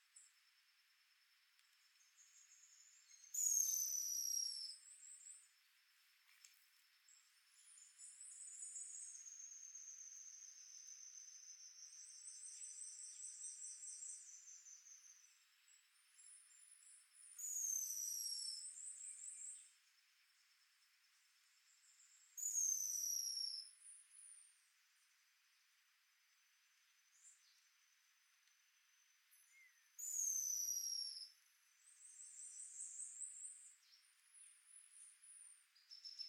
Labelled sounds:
White-whiskered Puffbird (Malacoptila panamensis)
- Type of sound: song